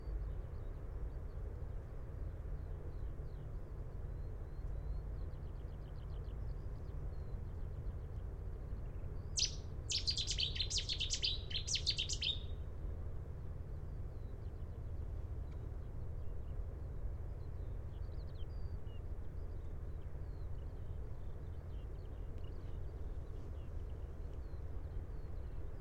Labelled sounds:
Cetti's Warbler (Cettia cetti)
- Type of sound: song
- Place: Cahore Marsh, Ireland
- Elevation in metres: 0
- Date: 2022-03-23 17:00